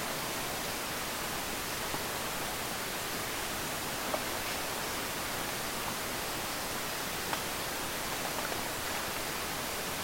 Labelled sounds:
African Wood Owl (Strix woodfordii)
- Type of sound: call